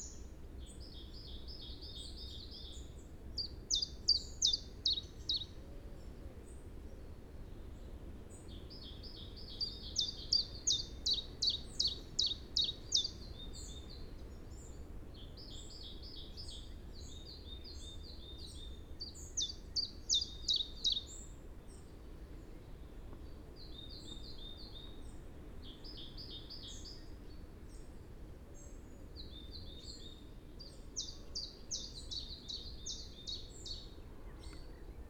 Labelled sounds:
Common Chiffchaff (Phylloscopus collybita)
- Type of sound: song